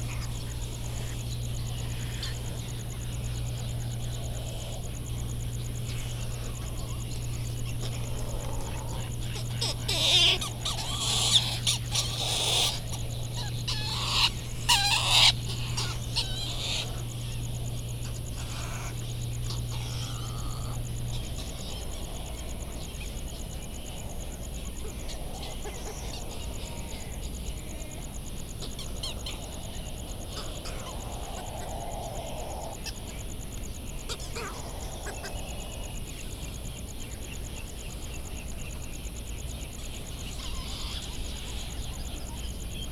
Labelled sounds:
Bonin Petrel (Pterodroma hypoleuca)